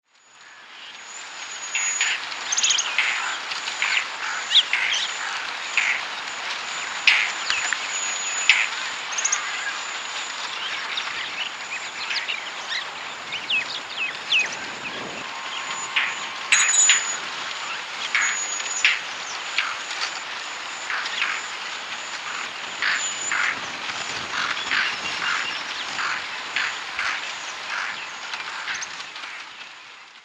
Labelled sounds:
Indian Roller (Coracias benghalensis)
- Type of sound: song
- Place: Chennai, Tamil Nadu, India
- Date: 2002-12-07